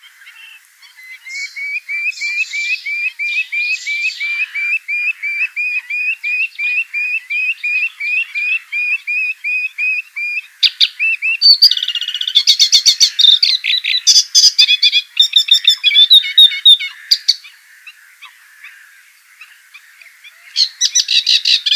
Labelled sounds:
Moustached Warbler (Acrocephalus melanopogon)
- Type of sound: song
- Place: Vauvert, Gard, Occitanie, France
- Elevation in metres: 0
- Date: 2017-03-21 05:00